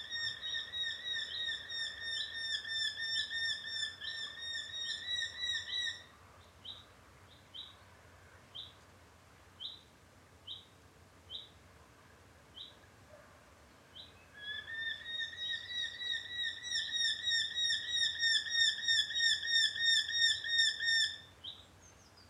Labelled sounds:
Eurasian Hobby (Falco subbuteo)